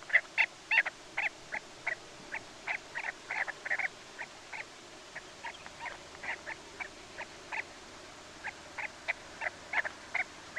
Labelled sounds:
Chestnut-bellied Sandgrouse (Pterocles exustus)
- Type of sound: flight call